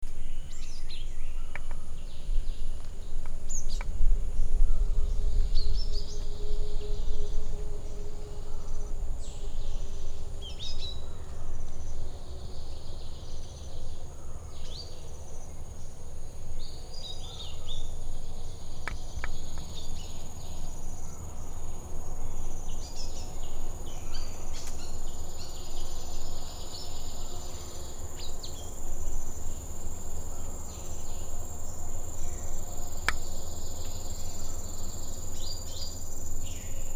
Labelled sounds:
Cinereous Tit (Parus cinereus)
- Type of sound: call
- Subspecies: ambiguus
- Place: Lukut Mangroves, Negri Sembilan, Malaysia
- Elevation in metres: 2
- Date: 2011-05-05 08:50
- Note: more often called (Southern) Great Tit Parus cinereus ambiguus